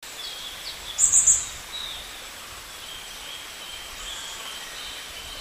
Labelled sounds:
Vernal Hanging Parrot (Loriculus vernalis)
- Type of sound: call
- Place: Pothumedu, Munnar, Kerala, India
- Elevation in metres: 1500
- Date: 2006-02-12